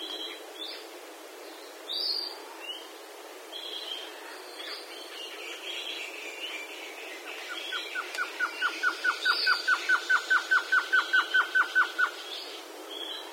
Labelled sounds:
Blue-crowned Trogon (Trogon curucui)
- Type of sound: song